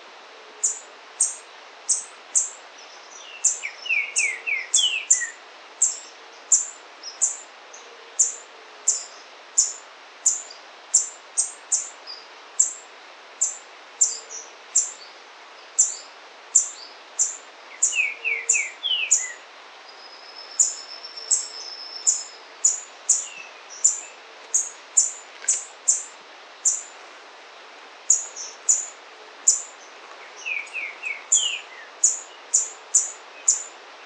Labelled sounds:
White-browed Foliage-gleaner (Anabacerthia amaurotis)
- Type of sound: call